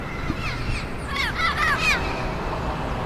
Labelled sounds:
Turquoise-fronted Amazon (Amazona aestiva)
- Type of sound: flight call
- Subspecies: aestiva
- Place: Jardim Icaraí, Niterói, Rio de Janeiro, Brazil
- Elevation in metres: 10
- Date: 2020-05-04 07:10
- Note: Two birds flying southeast